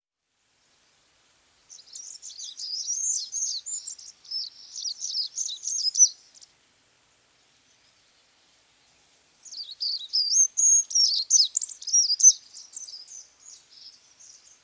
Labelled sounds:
Townsend's Warbler (Setophaga townsendi)
- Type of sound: call
- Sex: male
- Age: adult
- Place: Pt Loma, Silvergate Neighborhood, San Diego, San Diego County, California, United States
- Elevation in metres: 90
- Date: 2023-05-16 06:39
- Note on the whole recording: one close bird among many migrant Townsend's Warblers in flowering eucalyptus tree